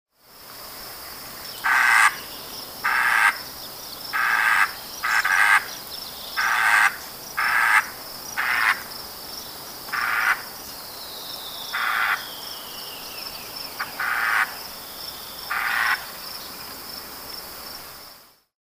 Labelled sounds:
Cactus Wren (Campylorhynchus brunneicapillus)
- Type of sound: call
- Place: Box Canyon, Pima County, Arizona, United States
- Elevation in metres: 1500
- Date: 2019-07-23 19:01